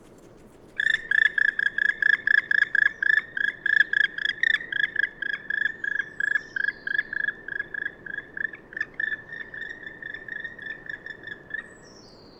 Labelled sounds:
Black Woodpecker (Dryocopus martius)
- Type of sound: flight call
- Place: Baggböle, Umeå, Västerbottens län, Sweden
- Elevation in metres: 10
- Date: 2018-04-08 07:00